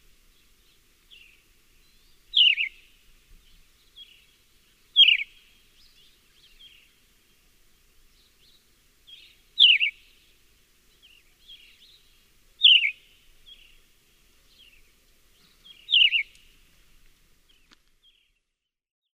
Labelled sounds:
Blackstart (Oenanthe melanura)
- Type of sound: song